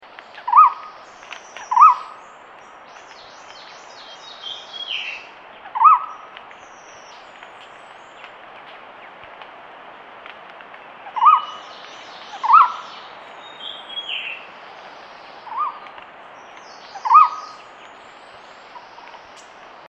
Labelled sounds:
Necklaced Barbet (Psilopogon auricularis)
- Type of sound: song
- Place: Mount Lang Bian, Vietnam
- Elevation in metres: 1800
- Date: 2010-03-10